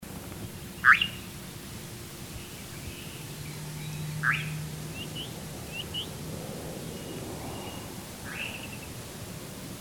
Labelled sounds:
European Nightjar (Caprimulgus europaeus)
- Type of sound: flight call 2 birds in chase
- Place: La Grande Bougreliére, Pays de la Loire, France
- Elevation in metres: 100
- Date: 2010-07-15 05:37